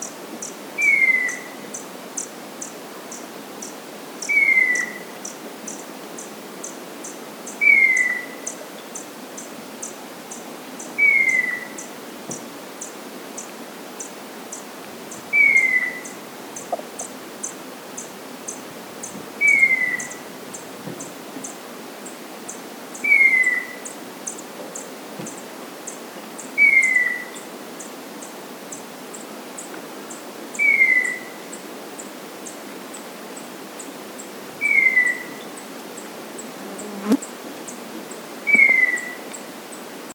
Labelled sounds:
Rufous-faced Antpitta (Grallaria erythrotis)
- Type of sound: call